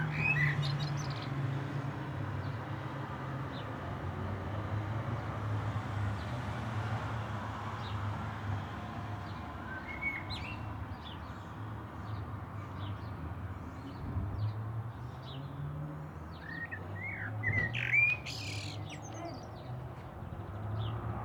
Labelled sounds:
Common Blackbird (Turdus merula)
- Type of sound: song